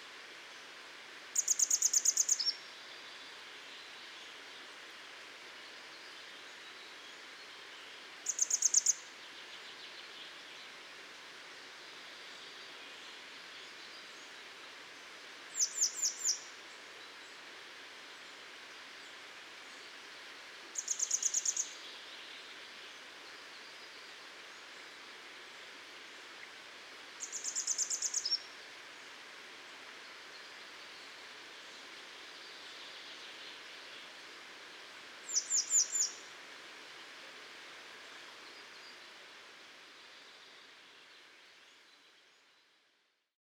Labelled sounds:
Grey Wagtail (Motacilla cinerea)
- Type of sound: song